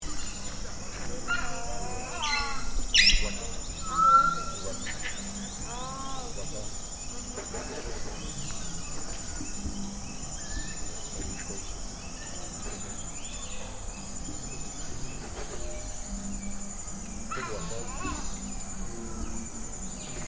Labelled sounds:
Black-casqued Hornbill (Ceratogymna atrata)
- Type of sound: alarm call, song
- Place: Lobeke National Park, Headquarters, Mambele, Cameroon
- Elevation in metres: 550
- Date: 2019-03-15 07:00
- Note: Amazing flock composed by 5 individuals on canopy in a fruiting tree in fron of the Lobeke headquarters. They were doing several short flies and foraging together, but feeding on fruits at different branches. This is the first cut of the group. Recording distance was 15 meters